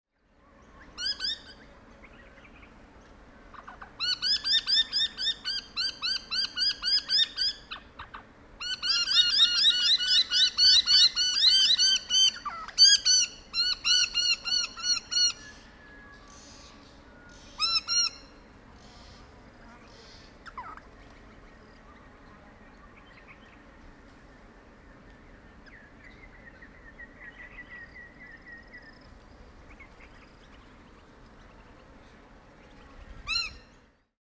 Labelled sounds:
Noisy Miner (Manorina melanocephala)
- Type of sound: call
- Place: Bimbi, New South Wales, Australia
- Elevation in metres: 480
- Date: 2021-10-08 16:30